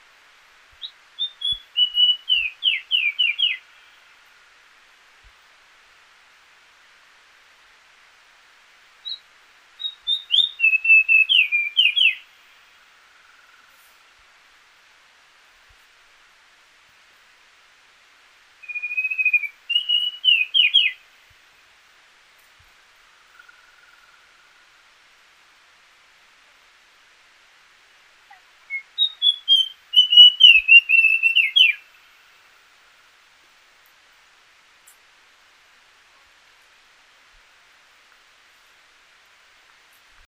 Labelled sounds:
Mountain Blackeye (Zosterops emiliae)
- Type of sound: song